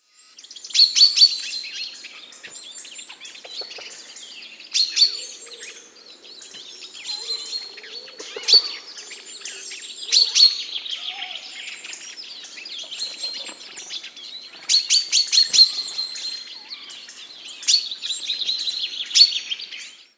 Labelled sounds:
Common Chaffinch (Fringilla coelebs)
- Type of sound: call
- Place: Serranía de Ronda (near Parauta), Málaga, Andalucía, Spain
- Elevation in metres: 1200
- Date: 2016-03-20 08:00